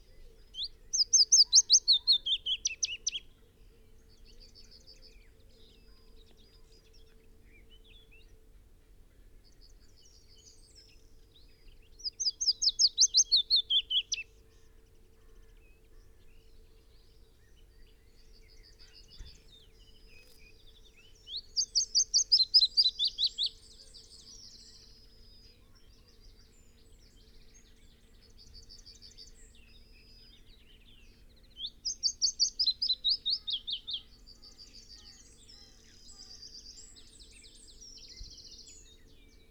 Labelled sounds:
Willow Warbler (Phylloscopus trochilus)